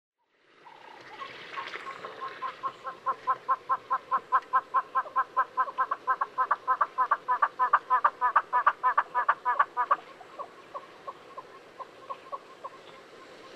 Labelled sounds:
Southern Yellow-billed Hornbill (Tockus leucomelas)
- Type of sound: song
- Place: Bushberg Guestfarm, Namibia
- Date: 2016-11-12 17:30